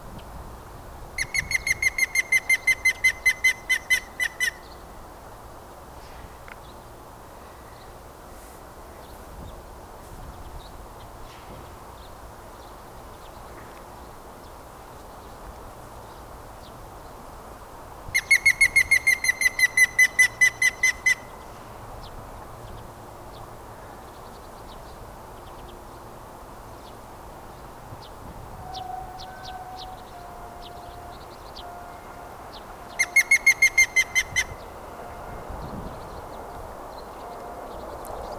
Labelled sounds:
Grey-headed Woodpecker (Picus canus)
- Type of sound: song